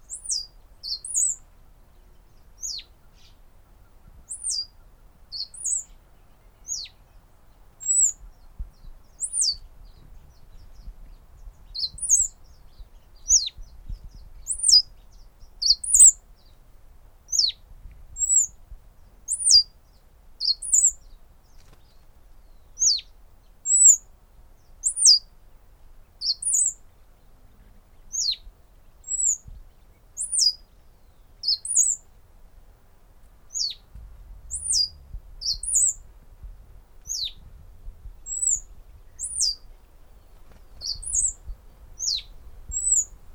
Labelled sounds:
Grey-browed Brushfinch (Arremon assimilis)
- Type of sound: song